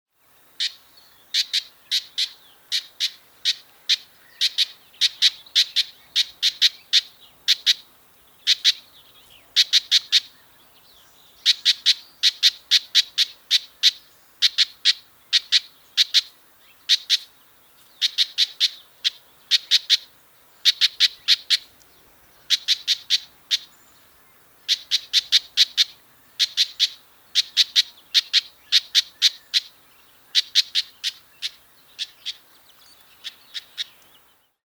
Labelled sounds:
House Wren (Troglodytes aedon)
- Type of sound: call
- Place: Monument Rd and nearby trails, Tijuana River Valley, San Diego, California, United States
- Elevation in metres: 10
- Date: 2020-08-24 08:53
- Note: perched up on branch scolding me